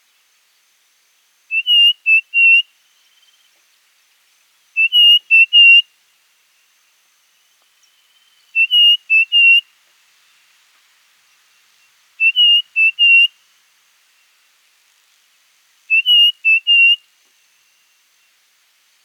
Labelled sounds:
Rufous-naped Lark (Mirafra africana)
- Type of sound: song